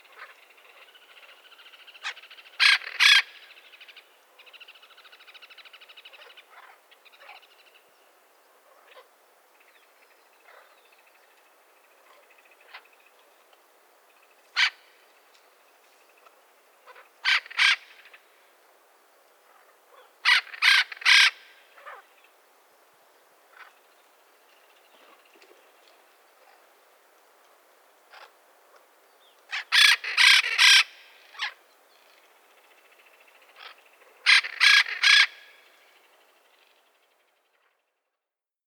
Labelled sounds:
Yellow-eared Parrot (Ognorhynchus icterotis)